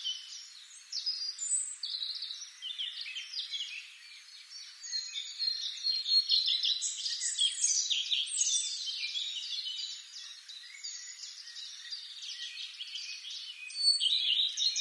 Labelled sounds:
Common Redstart (Phoenicurus phoenicurus)